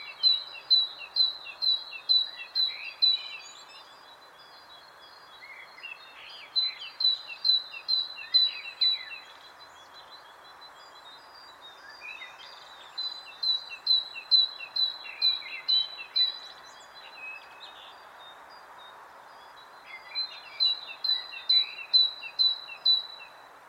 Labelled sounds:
Great Tit (Parus major)